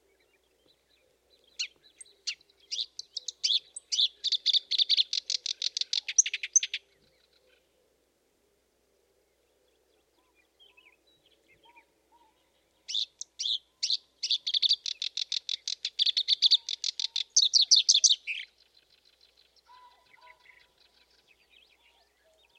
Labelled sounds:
Black-browed Reed Warbler (Acrocephalus bistrigiceps)
- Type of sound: song